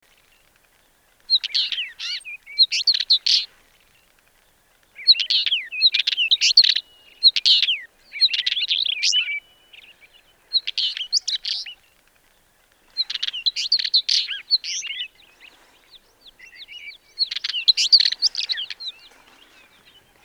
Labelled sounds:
Northern Wheatear (Oenanthe oenanthe)
- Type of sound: song
- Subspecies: oenanthe
- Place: Anvil Mountain, Nome, Nome Census Area, Alaska, United States
- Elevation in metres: 280
- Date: 2013-06-03 22:00
- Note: natural vocalizations; songs from a bird first in flight, and then perched in a 1m high willow in an area of dry and rocky tundra